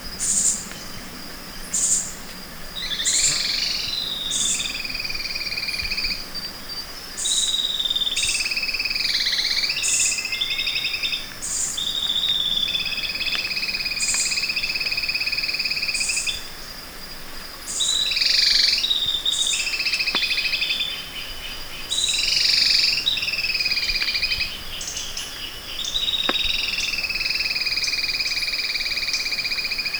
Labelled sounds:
Rufous-breasted Leaftosser (Sclerurus scansor)
- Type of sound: canto